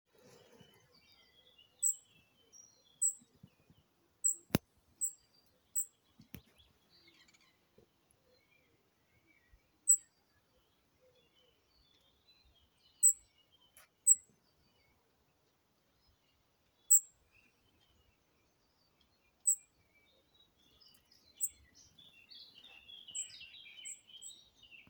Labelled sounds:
European Robin (Erithacus rubecula)
- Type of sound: call
- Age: adult
- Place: Arrondissement de Chartres (near Champhol), Eure-et-Loir, Centre-Val de Loire, France
- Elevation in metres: 130
- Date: 2021-04-22 18:36
- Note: Individu proche de moi, le rougegorge est très peu farouche celui-ci se déplaçait dans le sous-bois avant de s'envoler juste devant moi pour se percher de l'autre côté de la voie verte